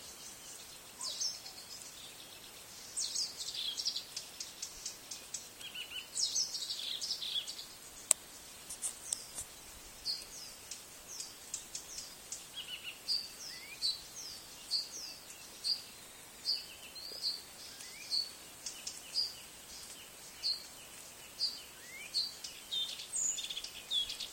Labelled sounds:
Blyth's Reed Warbler (Acrocephalus dumetorum)
- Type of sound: song